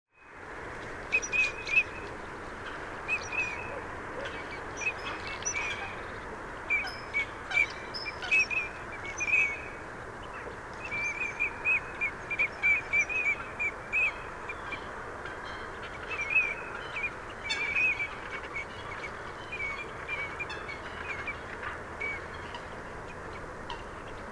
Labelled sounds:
Eurasian Teal (Anas crecca)
- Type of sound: call
- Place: Réserve Naturelle Du Haut Geer (near Geer), Liège, Wallonie, Belgium
- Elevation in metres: 130
- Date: 2021-01-22 15:00